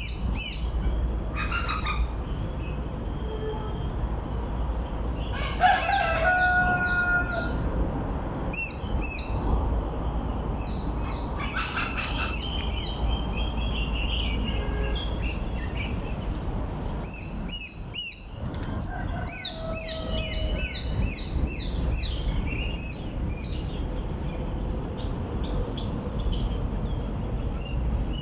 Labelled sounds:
Shikra (Accipiter badius)